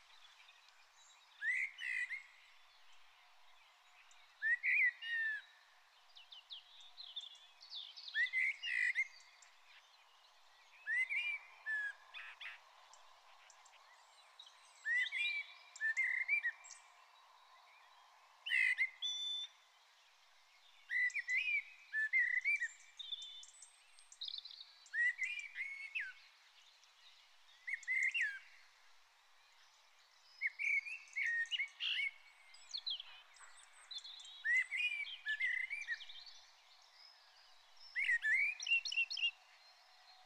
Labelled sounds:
Common Blackbird (Turdus merula)
- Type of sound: song